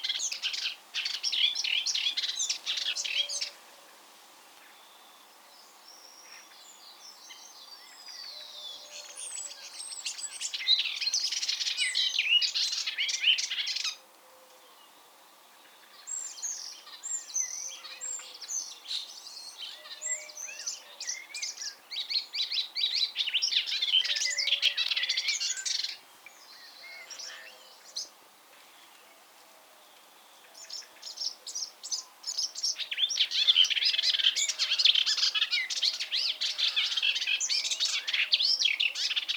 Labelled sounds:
Melodious Warbler (Hippolais polyglotta)